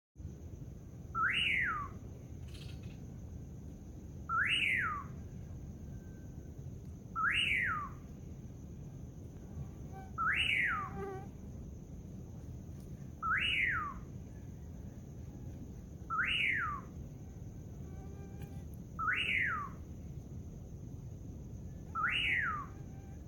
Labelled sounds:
Pauraque (Nyctidromus albicollis)
- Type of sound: song
- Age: adult
- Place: La Pesca, Soto la Marina Municipality, Tamaulipas, Mexico
- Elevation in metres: 0
- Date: 2021-04-24 22:48